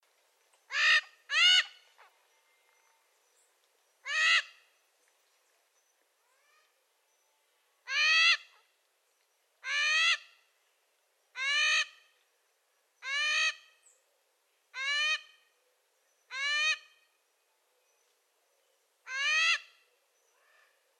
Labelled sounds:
Black-billed Amazon (Amazona agilis)
- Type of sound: call
- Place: Ecclesdown Rd, Jamaica
- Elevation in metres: 300
- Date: 2016-03-09 14:30